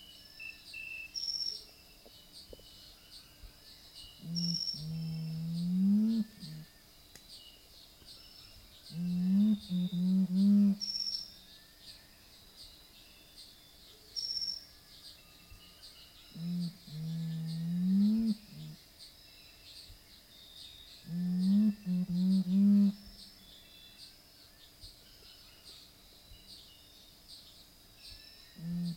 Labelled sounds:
Crestless Curassow (Mitu tomentosum)
- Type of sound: song